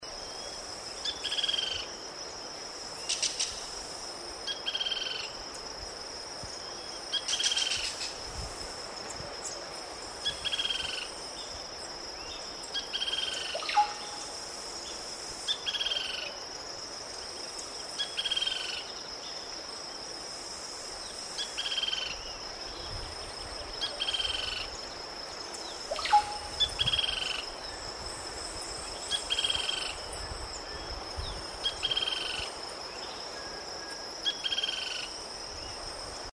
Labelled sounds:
Dark-breasted Spinetail (Synallaxis albigularis)
- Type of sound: song
- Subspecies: albigularis
- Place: Pachicutza, El Pangui, Zamora Chinchipe, Ecuador
- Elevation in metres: 1500
- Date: 2013-04-06 09:30
- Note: Registrada al interior de una plantación de café